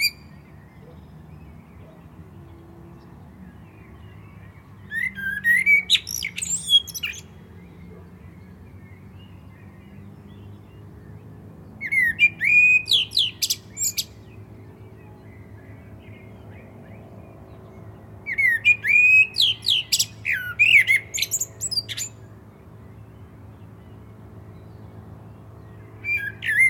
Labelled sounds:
Common Blackbird (Turdus merula)
- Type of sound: song